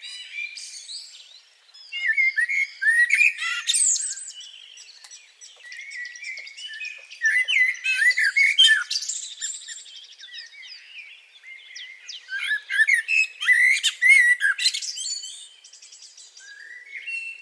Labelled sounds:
Common Blackbird (Turdus merula)
- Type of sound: song